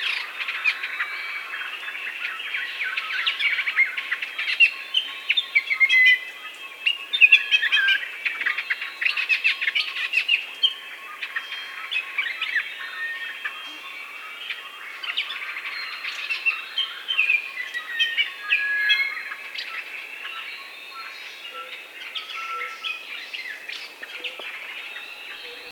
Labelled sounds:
Mountain Illadopsis (Illadopsis pyrrhoptera)
- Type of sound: song